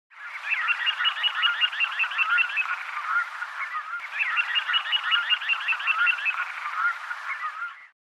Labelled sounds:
Little Ringed Plover (Charadrius dubius)
- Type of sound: call
- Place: Laarne, East Flanders, Flemish Region, Belgium
- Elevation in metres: 10
- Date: 2007-04-22 17:00
- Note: Locatie: Kalkense Meersen, vleigerkeswei, grasland met depressie